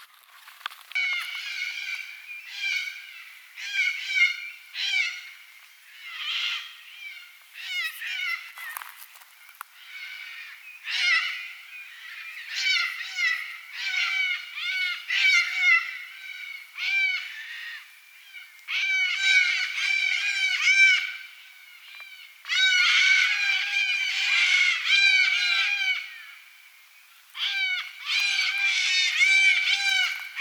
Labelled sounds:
Western Corella (Cacatua pastinator)
- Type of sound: call
- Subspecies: pastinator
- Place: Rocky Gully, Shire of Plantagenet, Western Australia, Australia
- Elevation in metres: 240
- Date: 2018-12-05 11:30
- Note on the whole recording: A pair in a eucalyptus tree near farm field, about 15 meters above ground. Pair flew began calling and then became quiet and flying off. About 200 meters along the same farm road as XC464183